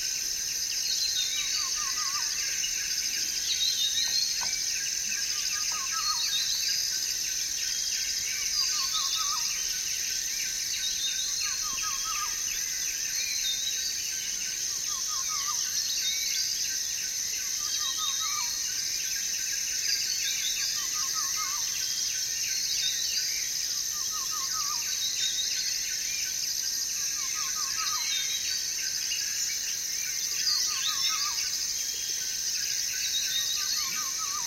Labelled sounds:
Dark-throated Oriole (Oriolus xanthonotus)
- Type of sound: song